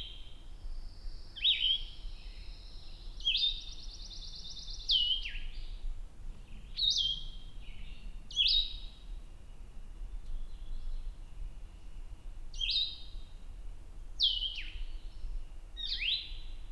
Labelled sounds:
Blue-headed Vireo (Vireo solitarius)
- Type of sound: song